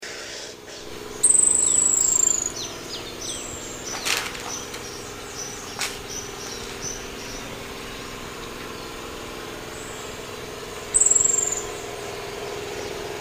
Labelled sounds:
Plain-breasted Piculet (Picumnus castelnau)
- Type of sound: song
- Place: Cumaceba lodge, Peru
- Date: 2010-10-10